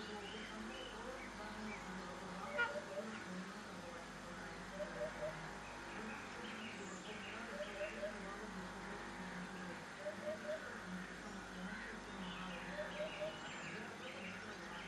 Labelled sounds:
Eurasian Hoopoe (Upupa epops)
- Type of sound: song